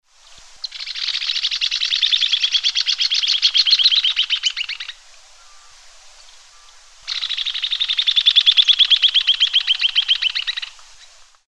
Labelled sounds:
Crested Hornero (Furnarius cristatus)
- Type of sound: song
- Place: San Jose de Las Salinas, Tulumba, Cordoba, Argentina
- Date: 2007-03-06